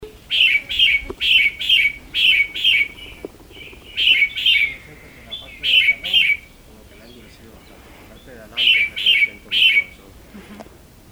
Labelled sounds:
Small Ground Finch (Geospiza fuliginosa)
- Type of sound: song
- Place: Galápagos: Santa Cruz: sendero a Bahía Tortuga, Ecuador
- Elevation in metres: 20
- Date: 2022-03-05 11:23